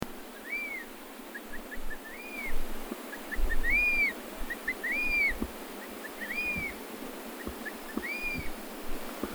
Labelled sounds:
Black Hawk-Eagle (Spizaetus tyrannus)
- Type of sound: flight call
- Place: Serra do Lopo, Extrema, Minas Gerais State, Brazil
- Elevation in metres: 1600
- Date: 2013-03-30 11:30